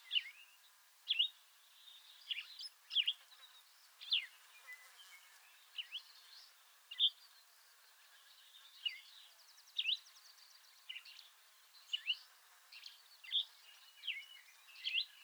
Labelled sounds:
Grey Vireo (Vireo vicinior)
- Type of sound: song